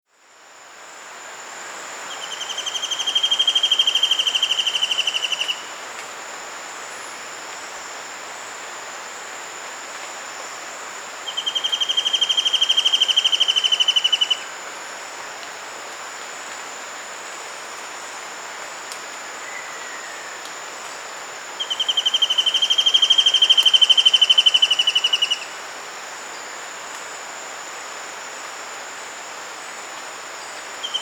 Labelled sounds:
Spot-winged Antbird (Myrmelastes leucostigma)
- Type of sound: song
- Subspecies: subplumbeus
- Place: Roura, Cacao, French Guiana
- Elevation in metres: 50
- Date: 2010-07-08